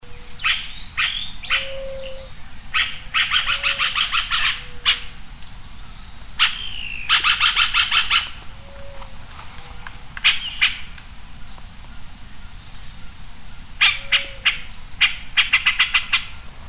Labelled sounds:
Yellow-rumped Cacique (Cacicus cela)
- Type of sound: call
- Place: Finca La Pradera, Parroquia Remolinos, Municipio Puerto Lopez, Meta, Colombia
- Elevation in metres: 400
- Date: 2000-04-17 06:25